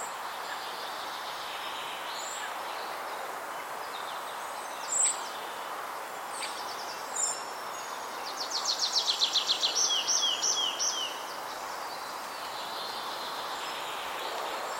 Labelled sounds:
Tree Pipit (Anthus trivialis)
- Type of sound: song